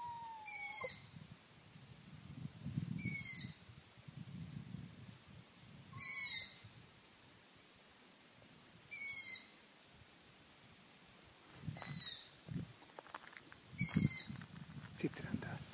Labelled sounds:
Long-eared Owl (Asio otus)
- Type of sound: begging call